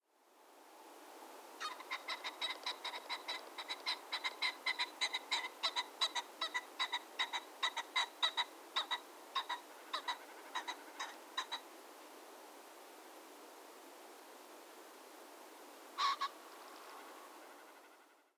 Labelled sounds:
Common Pheasant (Phasianus colchicus)
- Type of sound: flight call, song
- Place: Tychy, Tychy, śląskie, Poland
- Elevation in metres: 240
- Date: 2020-03-30 19:45
- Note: Wet meadows in the forest, high pass filter 300 Hz 48 dB, ZOOM H1n